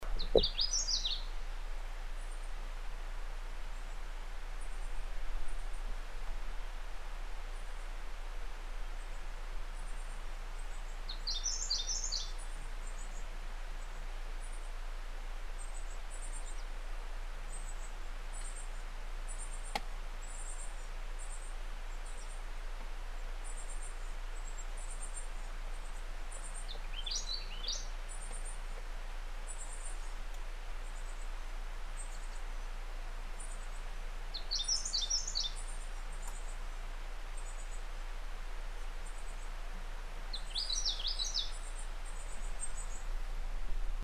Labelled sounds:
Alström's Warbler (Phylloscopus soror)
- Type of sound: song
- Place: Lishan NNR - high elevation, China
- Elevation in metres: 2000
- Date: 2023-06-29 05:30